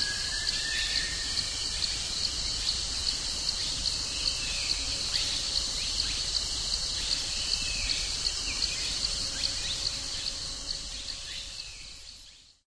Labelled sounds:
Malabar Woodshrike (Tephrodornis sylvicola)
- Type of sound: call